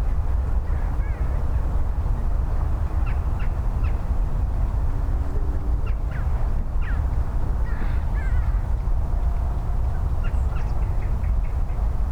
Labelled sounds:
Western Jackdaw (Coloeus monedula)
- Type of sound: flight call
- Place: Chaudfontaine, Liège, Wallonie, Belgium
- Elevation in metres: 100
- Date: 2023-08-22 09:00
- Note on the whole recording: and spotted flycatcher